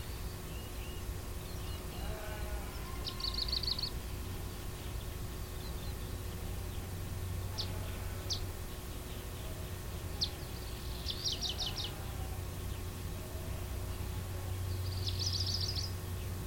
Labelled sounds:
Tickell's Leaf Warbler (Phylloscopus affinis)
- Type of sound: song